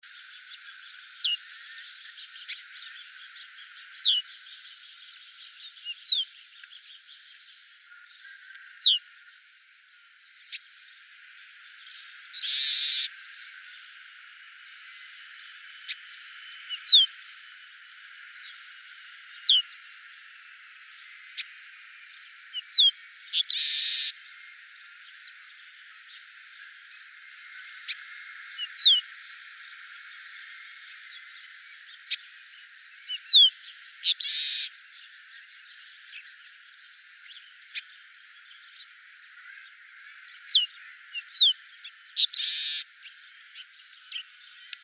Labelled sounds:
Chestnut-capped Blackbird (Chrysomus ruficapillus)
- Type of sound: song
- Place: Formosa, Formosa, Goiás, Brazil
- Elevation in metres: 900
- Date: 2014-10-23 16:14